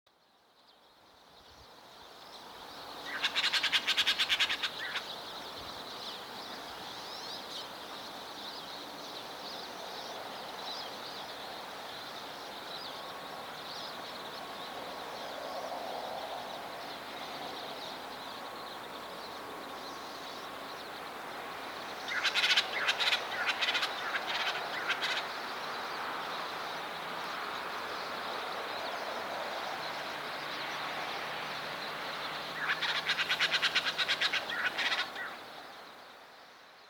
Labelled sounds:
Steller's Jay (Cyanocitta stelleri)
- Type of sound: call, imitation
- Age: adult
- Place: Hazelton, Kitimat-Stikine, British Columbia, Canada
- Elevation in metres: 300
- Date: 2021-03-02 12:04
- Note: Strathern Road: Habitat: four Steller's Jays were perched in a small spruce tree at the side of the street. Behaviour: a large flock of Pine Siskin and Common Redpoll were nearby. Two Eurasian Collared-doves groomed each other behind the next house. One of the Jays cried this rattling call. It appears this Jay was imitating a Gyrefalcon